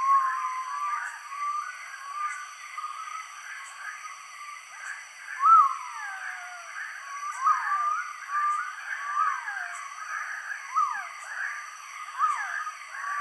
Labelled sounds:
Oriental Bay Owl (Phodilus badius)
- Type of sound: call